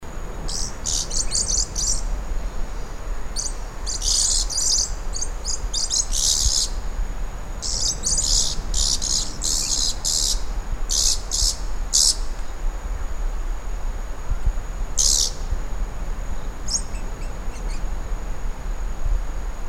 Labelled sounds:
Cardinal Lory (Pseudeos cardinalis)
- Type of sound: perched birds
- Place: Solomon Islands Ranongga, Western Province 150 call, calls of, Solomon Islands
- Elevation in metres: 4
- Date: 2006-12-16 07:35